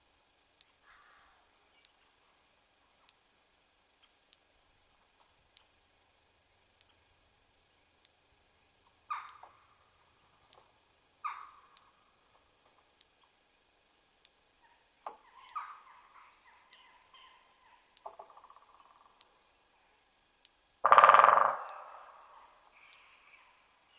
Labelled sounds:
Great Spotted Woodpecker (Dendrocopos major)